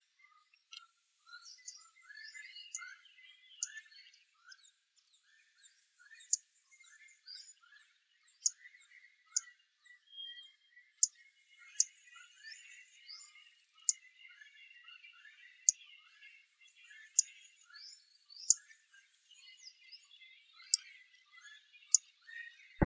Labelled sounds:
Black Jacobin (Florisuga fusca)
- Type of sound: call
- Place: Museu de Biologia Professor Mello Leitão, Santa Teresa, Espírito Santo, Brazil
- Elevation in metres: 650
- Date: 2013-12-09 06:30